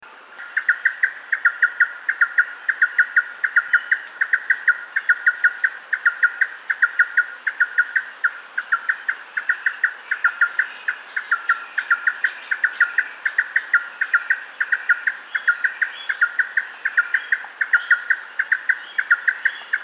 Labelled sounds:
Moustached Tinkerbird (Pogoniulus leucomystax)
- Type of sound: song
- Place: Kilosa, Morogoro Region, Tanzania
- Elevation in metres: 1900
- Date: 2017-10-14 09:35